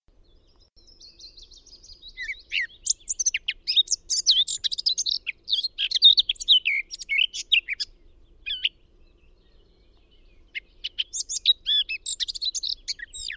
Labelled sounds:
Eurasian Blackcap (Sylvia atricapilla)
- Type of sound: song
- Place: Malá Morava, Jeřáb hill, Czech Republic
- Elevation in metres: 900
- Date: 2012-05-27 07:00